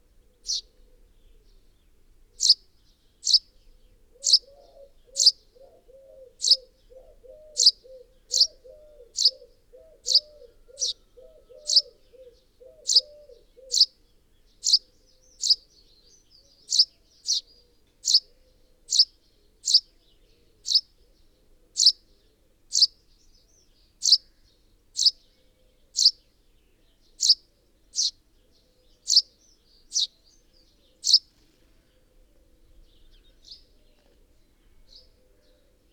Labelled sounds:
Eurasian Tree Sparrow (Passer montanus)
- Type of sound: call
- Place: Ryedale District (near Helperthorpe), North Yorkshire, England, United Kingdom
- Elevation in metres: 80
- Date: 2014-06-08 05:38